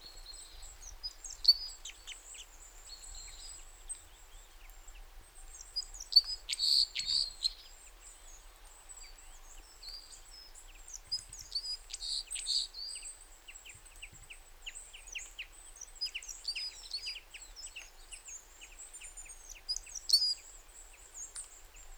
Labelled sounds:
Red Crossbill (Loxia curvirostra)
- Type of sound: song